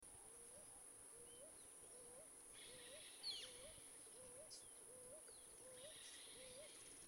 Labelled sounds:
Ruddy Ground Dove (Columbina talpacoti)
- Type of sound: song
- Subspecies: eluta
- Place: Rancho Tierra Colorada, Mexico
- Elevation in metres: 800
- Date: 2021-11-17 14:30